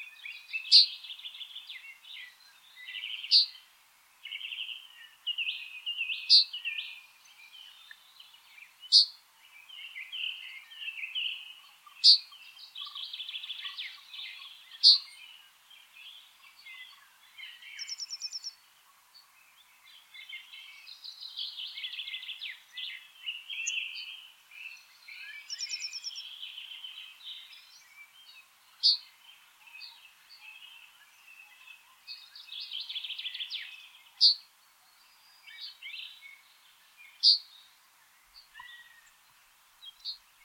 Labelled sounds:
Yellowhammer (Emberiza citrinella)
- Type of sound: call